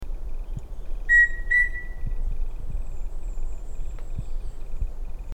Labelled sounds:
Rufous-breasted Antthrush (Formicarius rufipectus)
- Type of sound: song
- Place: Ecuador Mindo, Pichincha, Ecuador
- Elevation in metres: 1800
- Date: 2006-09-24